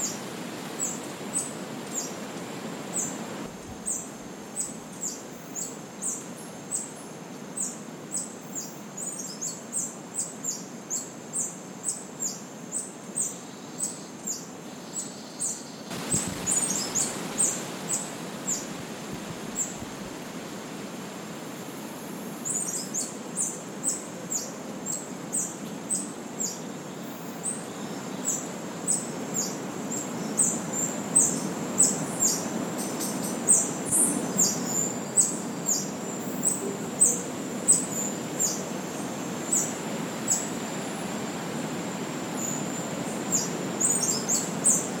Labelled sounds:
Blue-chested Hummingbird (Polyerata amabilis)
- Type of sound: song